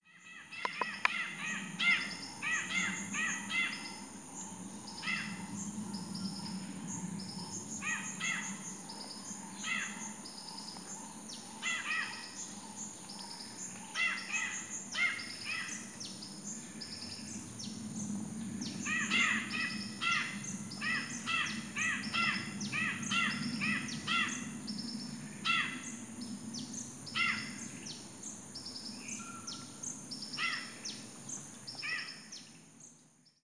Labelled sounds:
Hook-billed Bulbul (Setornis criniger)
- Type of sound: call
- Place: Sabangau NP, Indonesia
- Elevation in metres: 20
- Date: 2014-06-02 13:30